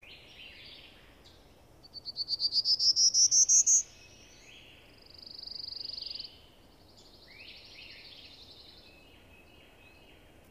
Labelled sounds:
Prairie Warbler (Setophaga discolor)
- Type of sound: song
- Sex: male
- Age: adult
- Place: Owl Creek Road, Lawrence County, Alabama, United States
- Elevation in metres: 280
- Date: 2020-04-11 08:30
- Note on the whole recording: Singing bird located in understory of pine woodland. Bird was generally about 5 feet above ground and 15 feet from recordist